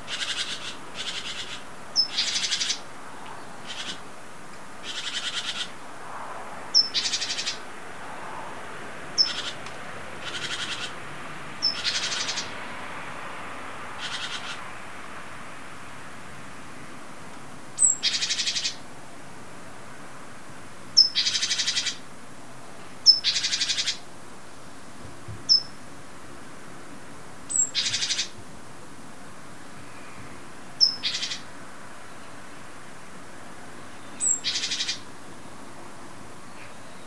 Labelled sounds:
Great Tit (Parus major)
- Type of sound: call